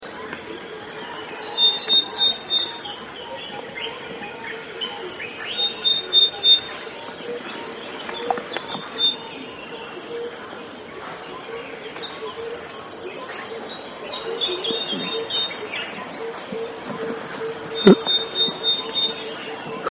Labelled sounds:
Red-cheeked Wattle-eye (Platysteira blissetti)
- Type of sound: song
- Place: Atewa Range, Ghana
- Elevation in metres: 800
- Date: 2014-02-08 07:00